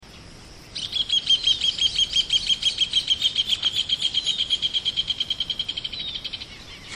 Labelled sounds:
Rufous Hornero (Furnarius rufus)
- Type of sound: duet, song
- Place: Banhado do Maçarico, Rio Grande, Rio Grande do Sul, Brazil
- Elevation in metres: 9
- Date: 2011-10-23 18:00
- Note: In tree in grassland in grassland - wetland mosaic